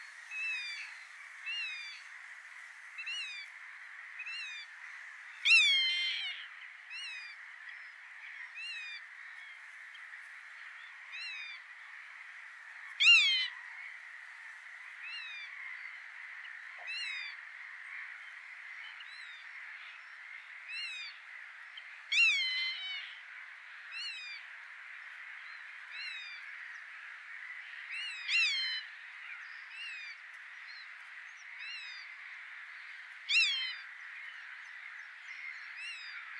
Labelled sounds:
Black-tailed Godwit (Limosa limosa)
- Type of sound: alarm call